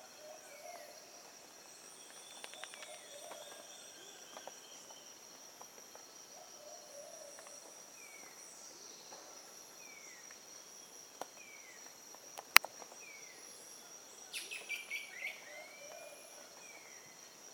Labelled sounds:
Elegant Woodcreeper (Xiphorhynchus elegans)
- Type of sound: call